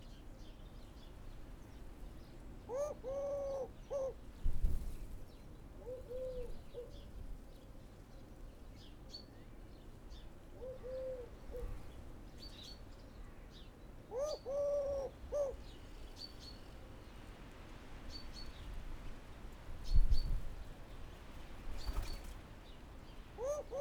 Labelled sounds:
Eurasian Collared Dove (Streptopelia decaocto)
- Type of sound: call, flight call, song
- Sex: female, male
- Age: adult
- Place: Ryedale District, (near Helperthorpe), North Yorkshire, England, United Kingdom
- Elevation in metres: 80
- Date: 2021-02-14 07:48
- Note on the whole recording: Collared dove song ... call ... dpa 4060s clipped to twigs to Zoom H5 ... taken from extended recording ... background noise